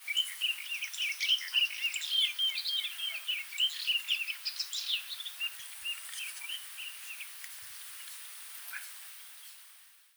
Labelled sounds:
White-fronted Black Chat (Oenanthe albifrons)
- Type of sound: song
- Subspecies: frontalis
- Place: Dindefelo-Segou, Kédougou, Senegal
- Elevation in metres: 160
- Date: 2018-02-26 17:45
- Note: Pair, possibly both birds vocalising